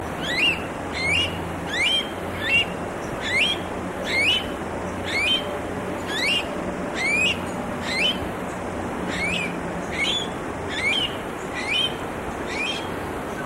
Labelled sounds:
Common Smoky Honeyeater (Melipotes fumigatus)
- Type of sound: song
- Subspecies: goliathi
- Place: Tembagapura, Freeport, Papua, Indonesia
- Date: 2002-04-16 11:43